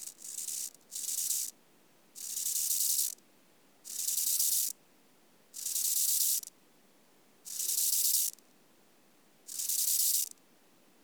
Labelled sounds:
Eisentraut's Bow-winged Grasshopper (Chorthippus eisentrauti)
- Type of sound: calling song
- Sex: male
- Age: adult
- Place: Lombardia, Brescia, Passo di Croce Domini, Italy
- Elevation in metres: 1800
- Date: 1992-08-19
- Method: studio recording